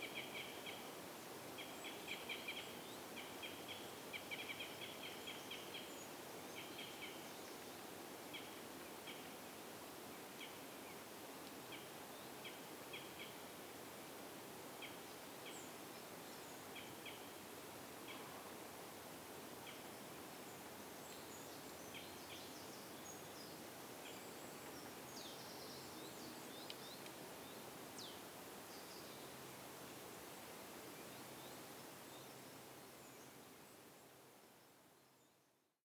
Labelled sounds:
Red Crossbill (Loxia curvirostra)